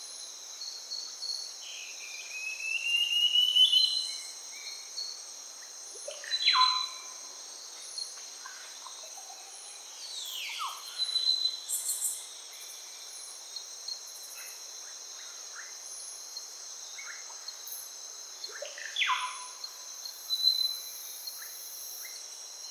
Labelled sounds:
Olivaceous Flatbill (Rhynchocyclus olivaceus)
- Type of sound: song
- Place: San Jose de Payamino (near San José de Payamino), Cantón de Loreto, Orellana, Ecuador
- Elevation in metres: 300
- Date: 2023-08-31 06:00